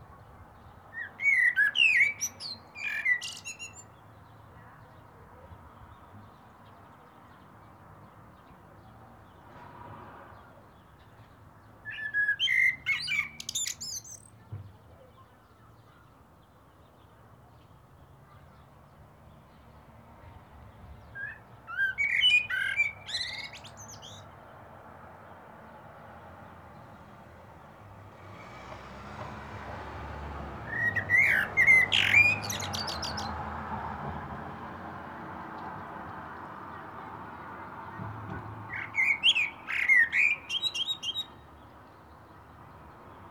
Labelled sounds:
Common Blackbird (Turdus merula)